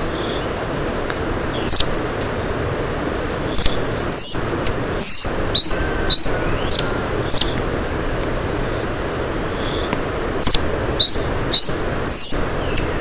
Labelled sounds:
Scaly-breasted Hummingbird (Phaeochroa cuvierii)
- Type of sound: song